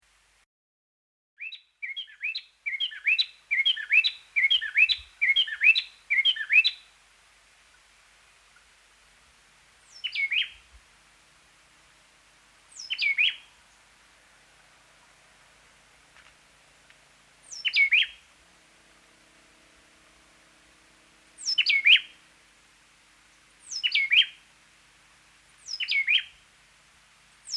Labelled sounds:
Grey-breasted Wood Wren (Henicorhina leucophrys)
- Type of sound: song
- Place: ACP Abra Patricia-Alto Nieva, San Martín, Peru
- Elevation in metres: 2500